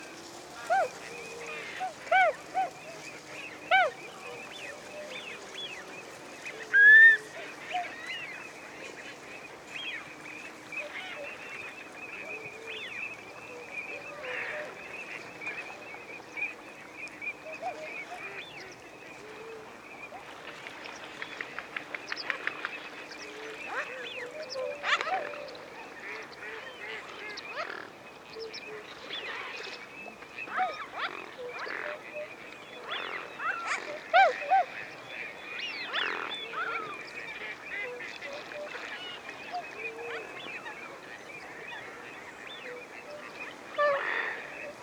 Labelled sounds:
Tundra Swan (Cygnus columbianus)
- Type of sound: call
- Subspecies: bewickii
- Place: Arrondissement de Bar-sur-Aube (near Radonvilliers), Aube, Grand Est, France
- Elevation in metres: 140
- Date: 2022-01-01 08:00